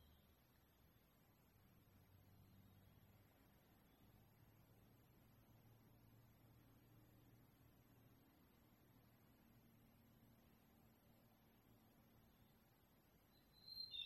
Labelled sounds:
White-tailed Robin (Myiomela leucura)
- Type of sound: song